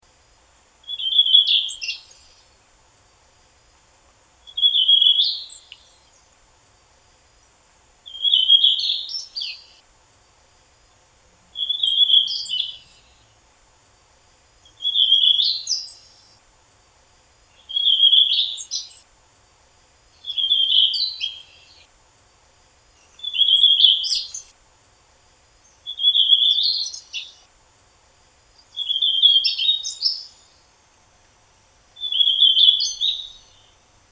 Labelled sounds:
Glossy-black Thrush (Turdus serranus)
- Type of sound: song
- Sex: male
- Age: adult
- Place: Mindo, Pichincha, Ecuador
- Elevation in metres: 2050
- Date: 2020-02-20 07:30